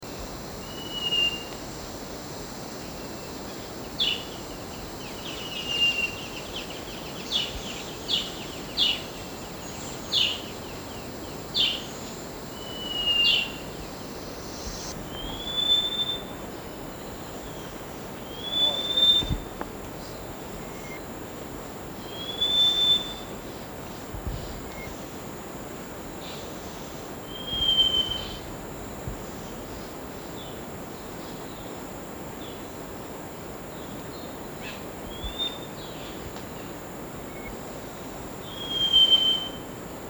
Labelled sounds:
Chestnut-bellied Monarch (Monarcha castaneiventris)
- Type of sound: song
- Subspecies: castaneiventris
- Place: Vundutara-Pavora River, Choisul, Solomon Islands
- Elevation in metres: 500